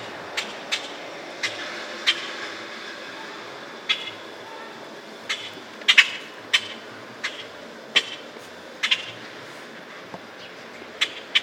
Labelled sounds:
Great-tailed Grackle (Quiscalus mexicanus)
- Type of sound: call